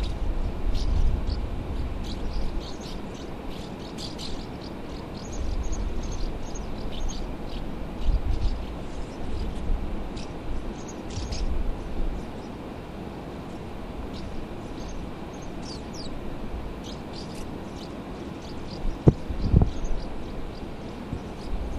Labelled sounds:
Common House Martin (Delichon urbicum)